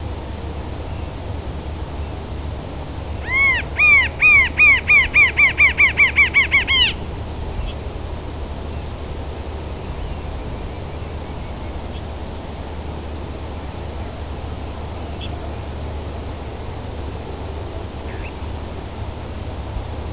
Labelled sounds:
Rufous-capped Antshrike (Thamnophilus ruficapillus)
- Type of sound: song
- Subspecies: ruficapillus
- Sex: male
- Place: ESEC de Itirapina, Itirapina, São Paulo, Brazil
- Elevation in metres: 750
- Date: 2019-07-24 07:30